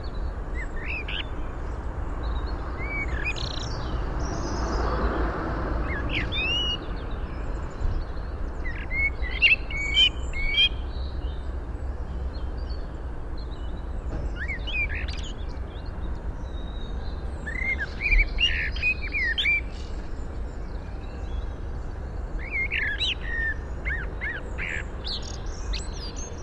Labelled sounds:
Common Blackbird (Turdus merula)
- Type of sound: bell from the church, song
- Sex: male
- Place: F44 - LA-CHAPELLE-SUR-ERDRE, center, France
- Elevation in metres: 30
- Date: 2016-01-08 08:00